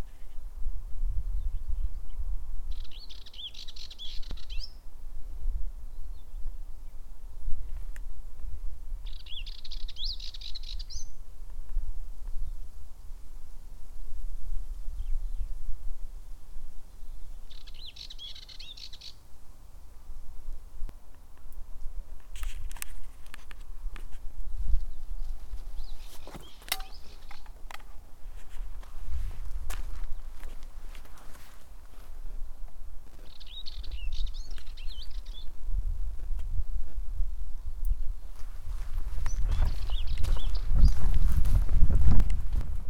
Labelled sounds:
Dartford Warbler (Curruca undata)
- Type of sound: song